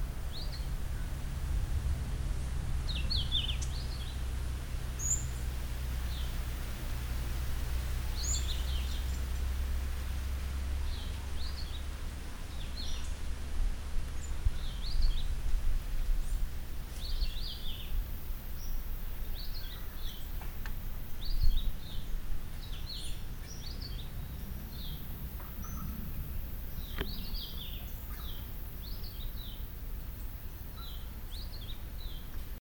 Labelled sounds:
Golden-fronted Greenlet (Pachysylvia aurantiifrons)
- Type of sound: song